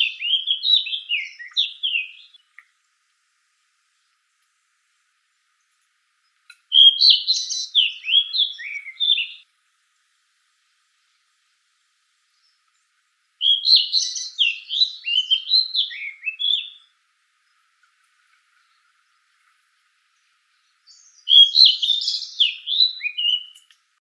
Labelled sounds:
Green-backed Flycatcher (Ficedula elisae)
- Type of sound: song